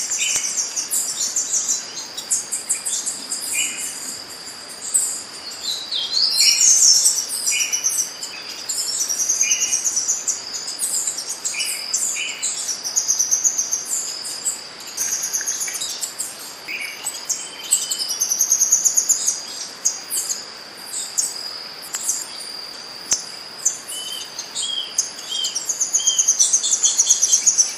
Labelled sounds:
Rufous-headed Tanager (Hemithraupis ruficapilla)
- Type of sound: song
- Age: adult
- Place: São Francisco do Sul, Estrada Eduardo Ledoux, Santa Catarina, Brazil
- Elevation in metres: 20
- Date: 2022-05-15 8:36